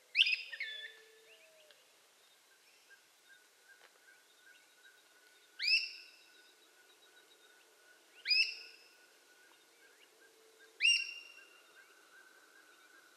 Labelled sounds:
Nutting's Flycatcher (Myiarchus nuttingi)